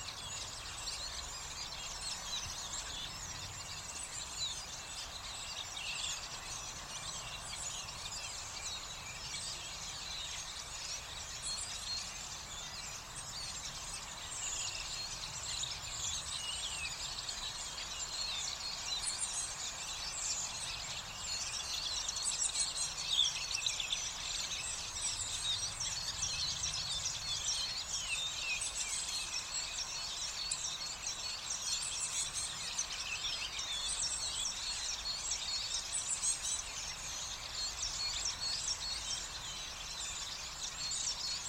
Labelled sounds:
Redwing (Turdus iliacus)